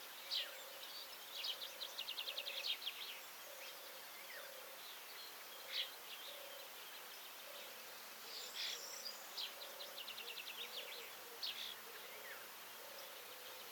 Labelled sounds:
European Turtle Dove (Streptopelia turtur)
- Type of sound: song